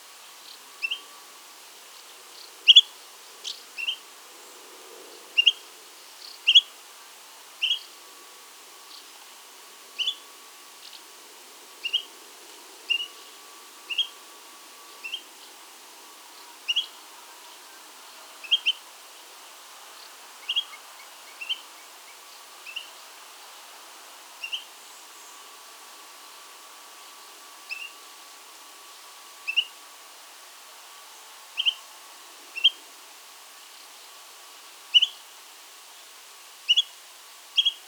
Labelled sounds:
Booted Eagle (Hieraaetus pennatus)